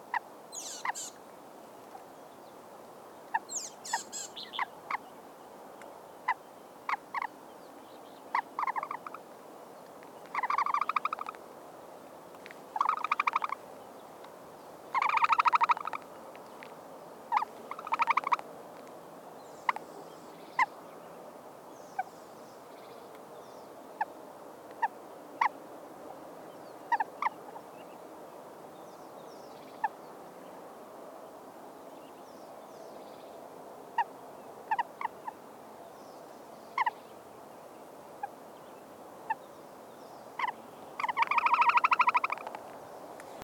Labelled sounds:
Common Ostrich (Struthio camelus)
- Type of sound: call
- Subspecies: australis
- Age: juvenile
- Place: Polokwane Game Reserve, Polokwane, Limpopo, South Africa
- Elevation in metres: 1300
- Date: 2019-10-30 08:05
- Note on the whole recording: A small juvenile, evidently separated from its parent(s) and siblings. The call is very quiet, recorded from a couple of m away